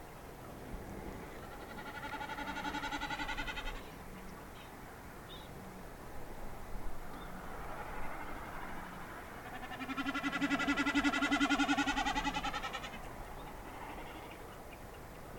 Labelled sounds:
Common Snipe (Gallinago gallinago)